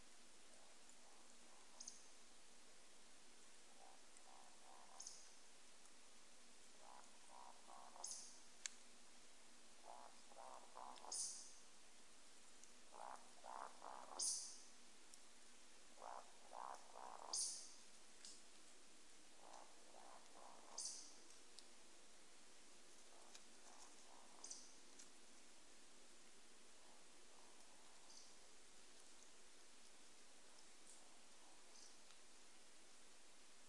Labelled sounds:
Eurasian Woodcock (Scolopax rusticola)
- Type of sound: flight call
- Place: Stolowe Mts. NP, Kudowa-Zdrój, kłodzki, Województwo dolnośląskie, Poland
- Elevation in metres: 750
- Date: 2022-06-23 22:15